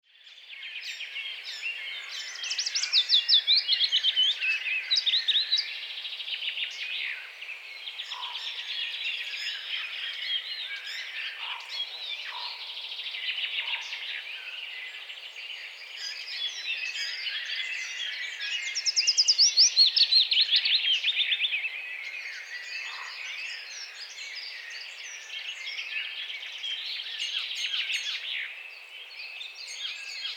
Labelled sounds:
Willow Warbler (Phylloscopus trochilus)
- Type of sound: song
- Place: Działdowo (near Gnojenko), Działdowo County, Warmian-Masurian Voivodeship, Poland
- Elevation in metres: 150
- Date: 2015-05-28 12:30